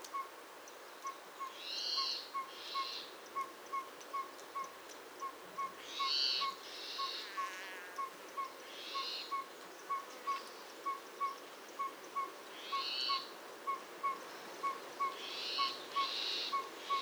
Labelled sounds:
Mountain Pygmy Owl (Glaucidium gnoma)
- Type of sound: call